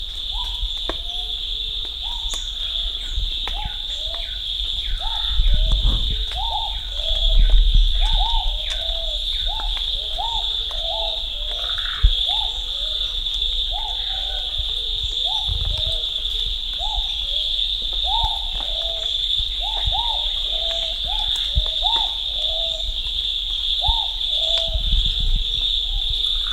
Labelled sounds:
MacKinlay's Cuckoo-Dove (Macropygia mackinlayi)
- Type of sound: song
- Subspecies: arossi
- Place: Mt. Balbi, Autonomous Region of Bougainville, Papua New Guinea
- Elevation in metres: 1974
- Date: 2022-11-07 07:08